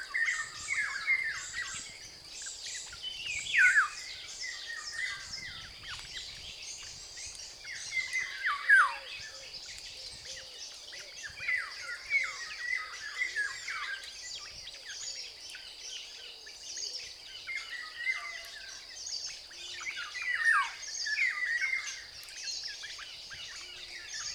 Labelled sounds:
Eurasian Golden Oriole (Oriolus oriolus)